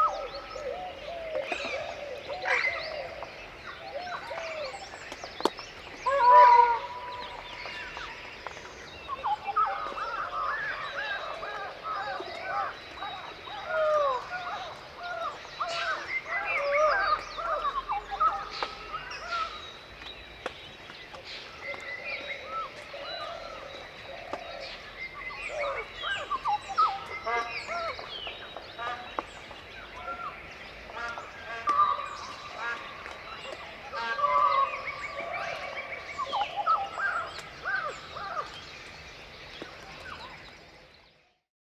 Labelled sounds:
Indian Peafowl (Pavo cristatus)
- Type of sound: alarm call